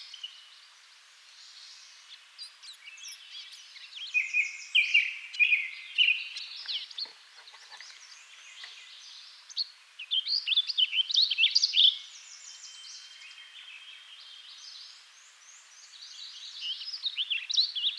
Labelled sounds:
Warbling Vireo (Vireo gilvus)
- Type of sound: song